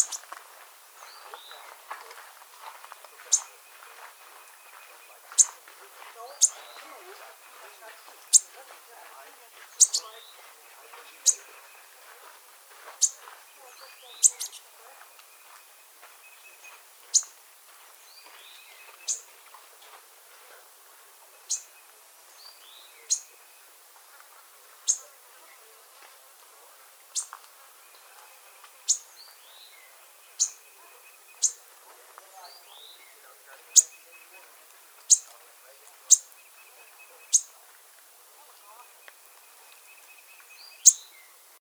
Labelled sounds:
Colima Warbler (Leiothlypis crissalis)
- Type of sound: call